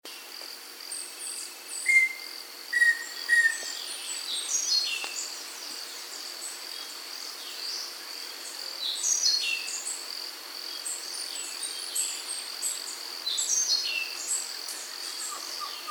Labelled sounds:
Black-faced Antthrush (Formicarius analis)
- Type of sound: song
- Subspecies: hoffmanni
- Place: Wilson Garden Research Station, Puntarenas Prov., Costa Rica
- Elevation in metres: 1150
- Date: 2001-03-25 09:00